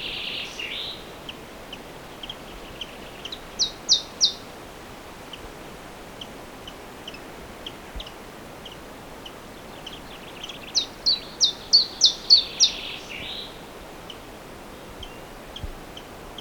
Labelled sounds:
Iberian Chiffchaff (Phylloscopus ibericus)